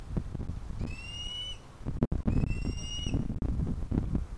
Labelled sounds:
Eastern Osprey (Pandion cristatus)
- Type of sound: call
- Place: Gantheaume Point, Minyirr, Shire of Broome, Western Australia, Australia
- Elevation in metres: 10
- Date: 2022-04-21 17:00
- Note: Calling at a nest